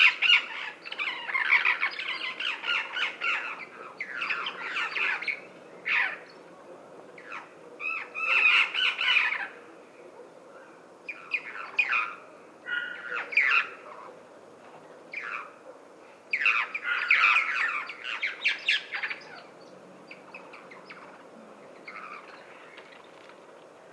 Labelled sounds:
White-fronted Amazon (Amazona albifrons)